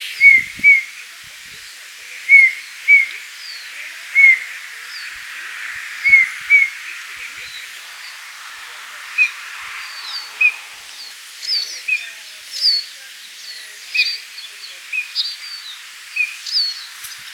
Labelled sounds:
Eurasian Bullfinch (Pyrrhula pyrrhula)
- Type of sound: call
- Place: Sør-Fron, Oppland, Norway
- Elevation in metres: 800
- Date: 2015-04-04 07:00